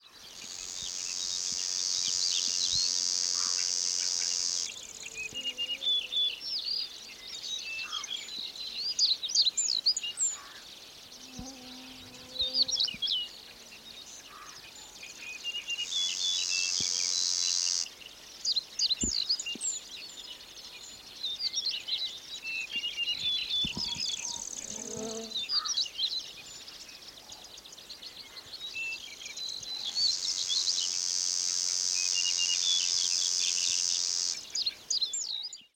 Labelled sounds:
Chinese Bush Warbler (Locustella tacsanowskia)
- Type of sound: song
- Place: Muraviovka Park, Russian Federation
- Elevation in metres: 120
- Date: 2016-06-23 05:00